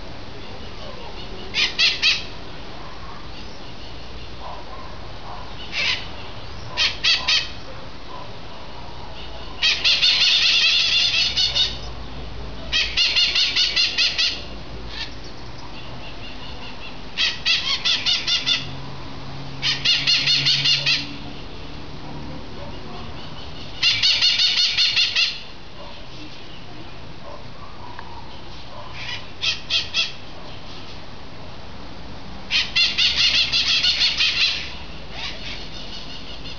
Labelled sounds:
White-eyed Parakeet (Psittacara leucophthalmus)
- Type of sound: call
- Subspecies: leucophthalmus
- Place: Tijuca, Teresópolis, Rio de Janeiro, Brazil
- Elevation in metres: 900
- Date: 2013-12-29 08:00